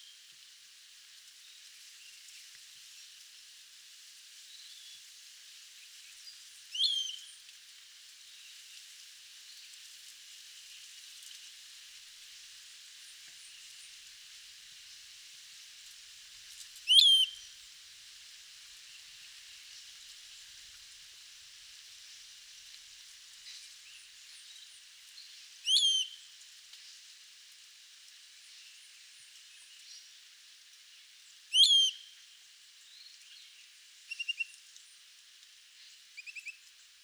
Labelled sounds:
Piratic Flycatcher (Legatus leucophaius)
- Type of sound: song